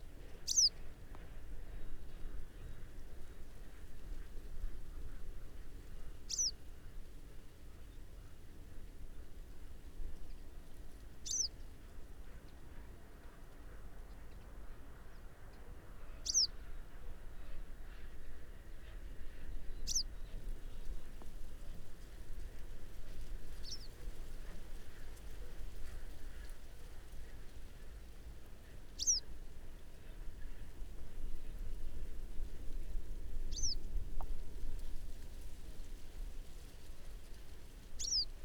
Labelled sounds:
Western Yellow Wagtail (Motacilla flava)